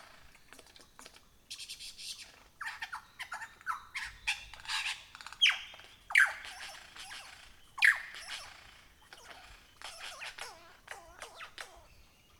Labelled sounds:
Superb Lyrebird (Menura novaehollandiae)